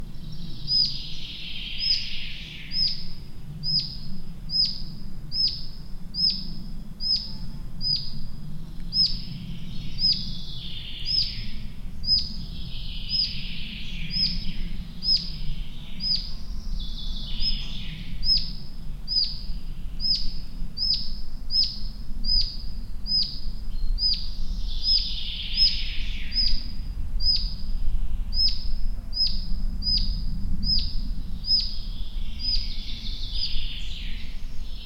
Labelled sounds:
Collared Flycatcher (Ficedula albicollis)
- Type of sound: alarm call, song
- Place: Gmina Komańcza, sanocki, Województwo podkarpackie, Poland
- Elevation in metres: 650
- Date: 2018-05-02 14:20